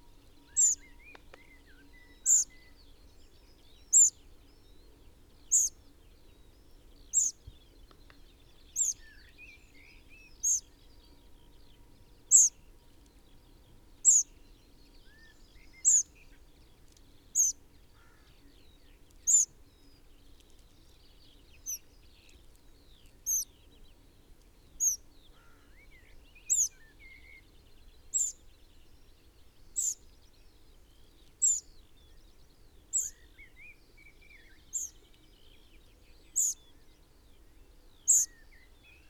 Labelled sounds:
Eurasian Wren (Troglodytes troglodytes)